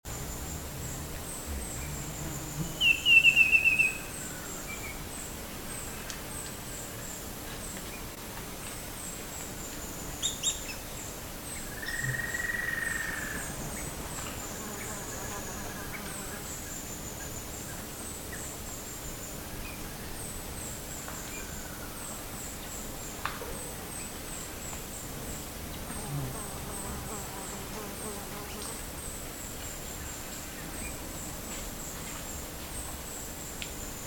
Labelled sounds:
Black-capped Becard (Pachyramphus marginatus)
- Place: PNN Chiribiquete, cunaré- Amú, Colombia
- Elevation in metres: 350
- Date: 2001-01-02